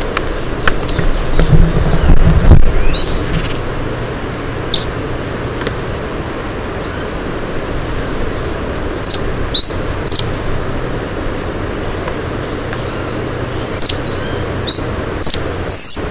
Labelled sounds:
Scaly-breasted Hummingbird (Phaeochroa cuvierii)
- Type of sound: song